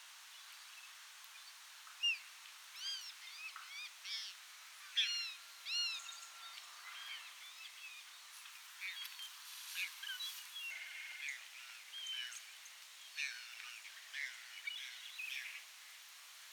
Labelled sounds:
Bonaparte's Gull (Chroicocephalus philadelphia)
- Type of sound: call, flight call
- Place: Loveland, Larimer County, Colorado, United States
- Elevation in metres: 1500
- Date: 2017-11-10 15:30
- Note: Calls from a throng of gulls of various species at a feeding frenzy (gizzard shad), Horseshoe Lake, near shore. Recording filtered and spliced to highlight calls from Bonaparte's Gulls